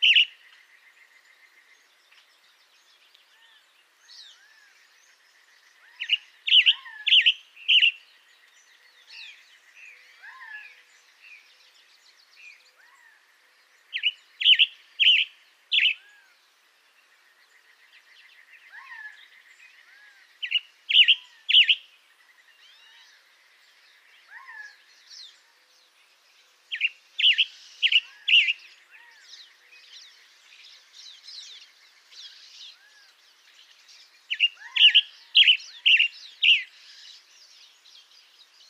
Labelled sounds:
Western Tanager (Piranga ludoviciana)
- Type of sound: song